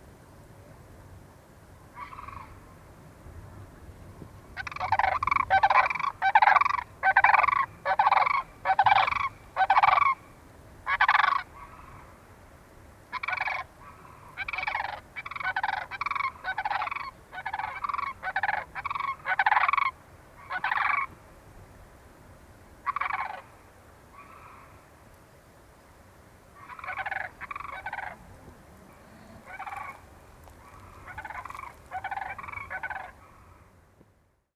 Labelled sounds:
Sandhill Crane (Antigone canadensis)